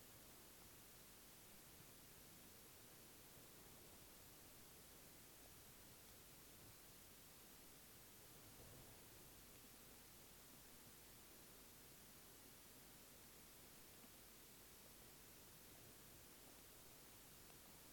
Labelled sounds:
European Golden Plover (Pluvialis apricaria)
- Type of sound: nocturnal flight call